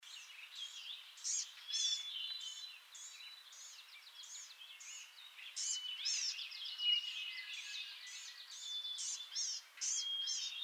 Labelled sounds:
Blue-grey Gnatcatcher (Polioptila caerulea)
- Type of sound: call, song
- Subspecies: obscura
- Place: Arcadia Campground, Pinalenos, Graham County, Arizona, United States
- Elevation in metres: 2000
- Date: 2015-06-02 17:47
- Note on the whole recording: a more complex song after 1:20